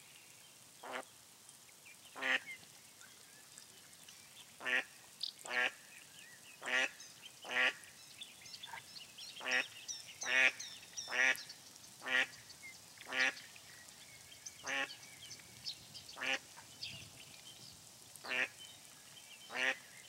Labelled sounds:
Mallard (Anas platyrhynchos)
- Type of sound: call